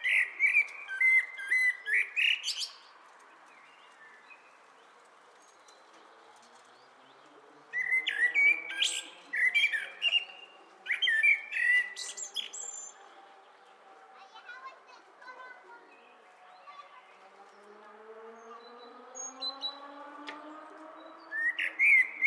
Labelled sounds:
Common Blackbird (Turdus merula)
- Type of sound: song